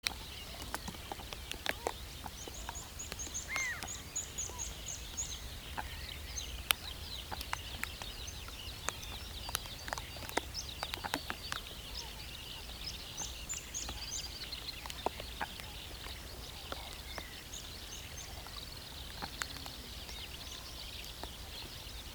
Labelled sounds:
Meadow Pipit (Anthus pratensis)
- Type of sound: flight call
- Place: Priyutnoye, Priyutnenskiy rayon, Respublika Kalmykiya, Russian Federation
- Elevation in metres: 20
- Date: 2017-04-14 08:00